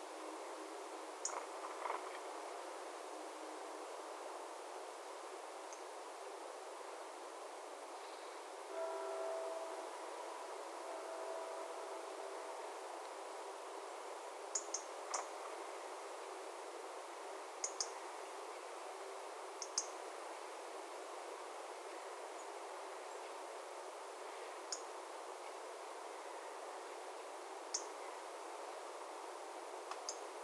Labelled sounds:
Eurasian Jay (Garrulus glandarius)
- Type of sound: alarm call